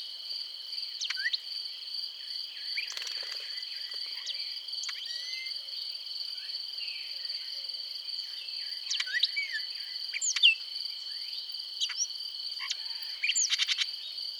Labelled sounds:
Hooded Oriole (Icterus cucullatus)